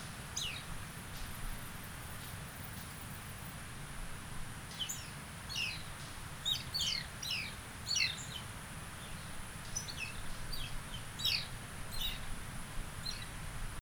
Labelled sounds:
Golden-collared Manakin (Manacus vitellinus)